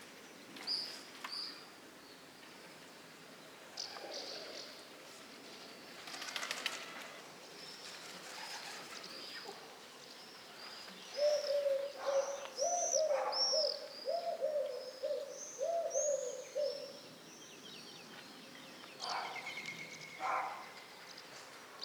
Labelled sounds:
Common Swift (Apus apus)